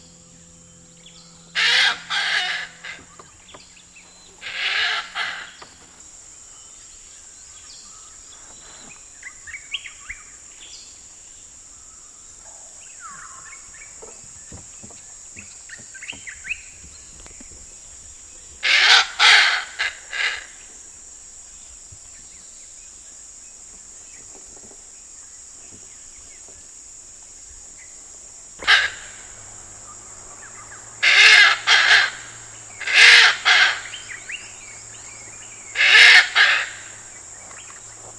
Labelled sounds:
Black Hornbill (Anthracoceros malayanus)
- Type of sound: call
- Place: Lower Kinabatangan River, Sabah, Borneo, Malaysia
- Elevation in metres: 10
- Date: 2015-04-14 09:00